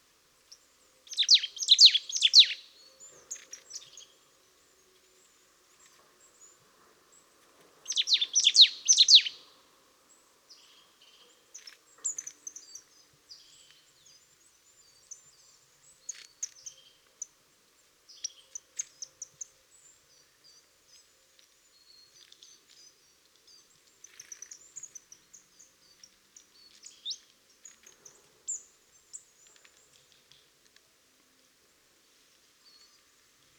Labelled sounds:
Marsh Tit (Poecile palustris)